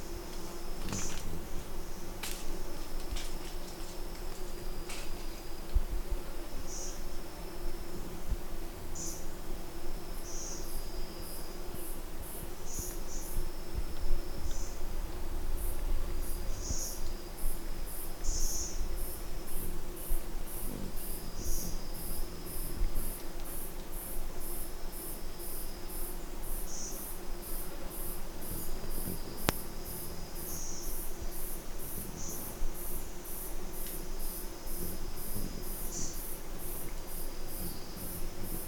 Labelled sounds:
Rufous-vented Whitetip (Urosticte ruficrissa)
- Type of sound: humming (wing beats)